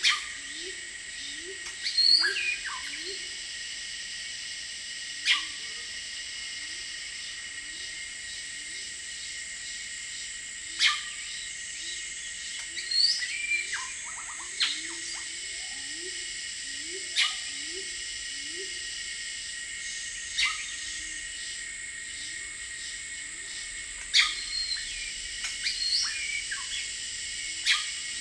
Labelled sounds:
Tooth-billed Bowerbird (Scenopoeetes dentirostris)